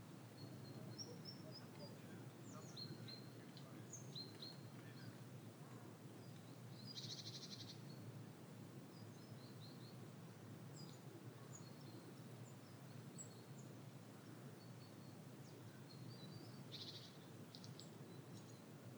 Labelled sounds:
Great Tit (Parus major)
- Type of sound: alarm call, call
- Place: Bobingen / Schwettinger -in Bayern, Germany
- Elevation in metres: 516
- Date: 2022-11-06